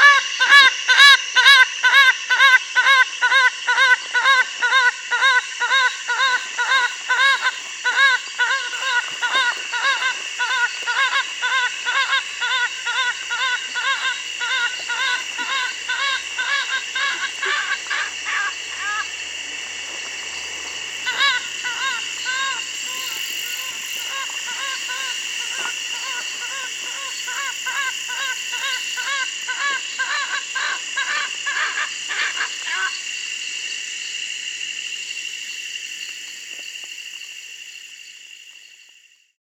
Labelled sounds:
Spot-breasted Ibis (Bostrychia rara)
- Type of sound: call